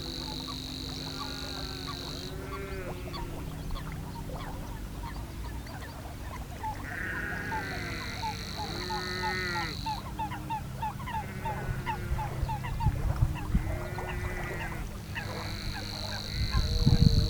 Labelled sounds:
Savi's Warbler (Locustella luscinioides)
- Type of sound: song